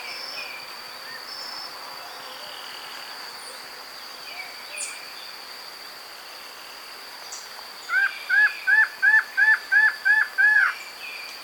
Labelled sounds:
Upland Antshrike (Thamnophilus aroyae)
- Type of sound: song